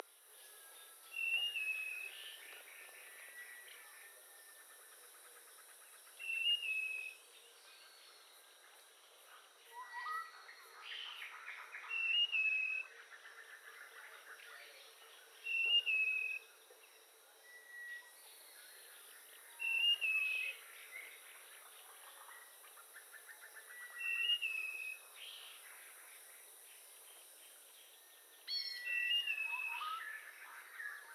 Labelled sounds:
Grey-throated Tit-Flycatcher (Myioparus griseigularis)
- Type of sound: song
- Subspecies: griseigularis
- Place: Ngogo Research Camp, Kibale National Park, Kabarole, Western Region, Uganda
- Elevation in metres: 1400
- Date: 2013-03-09 06:45